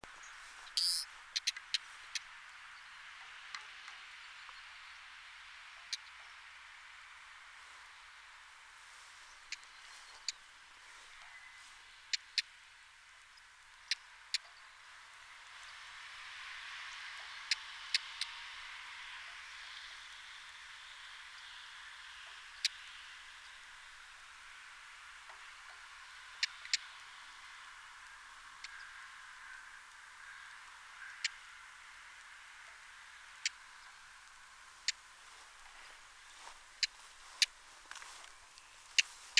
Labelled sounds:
Northern Wheatear (Oenanthe oenanthe)
- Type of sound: alarm call
- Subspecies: oenanthe
- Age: juvenile
- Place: Gmina Olszewo-Borki (near Nasiadki), ostrołęcki, Masovian Voivodeship, Poland
- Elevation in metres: 100
- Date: 2014-07-20 11:00